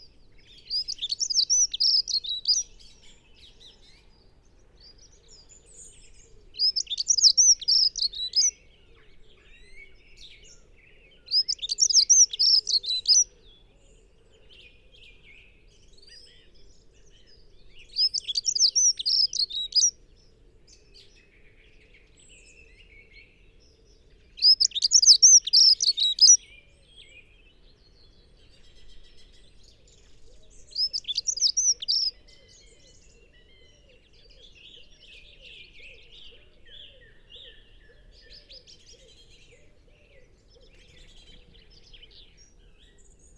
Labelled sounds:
Dunnock (Prunella modularis)
- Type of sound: song